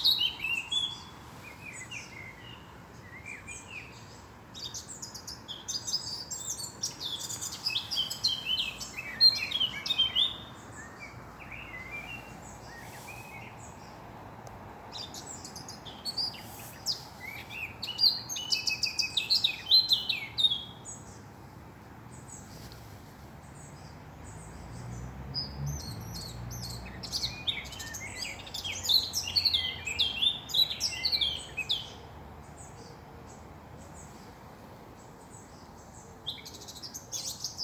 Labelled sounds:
Eurasian Blackcap (Sylvia atricapilla)
- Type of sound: dawn song